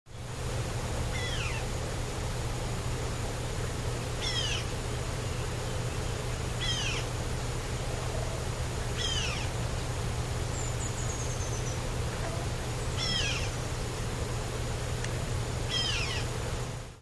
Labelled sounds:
Grey Catbird (Dumetella carolinensis)
- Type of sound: call
- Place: Lamanai Outpost Lodge, Belize
- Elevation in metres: 20
- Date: 2011-03-27
- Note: Not the typical 'cat' call, this is more two-toned